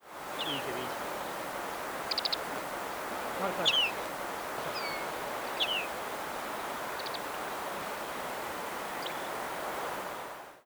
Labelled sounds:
Lapland Longspur (Calcarius lapponicus)
- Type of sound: flight call
- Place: Kalana, Hiiumaa vald, Hiiu maakond, Estonia
- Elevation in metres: 0
- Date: 2020-05-06 07:00
- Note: Migrant on a headland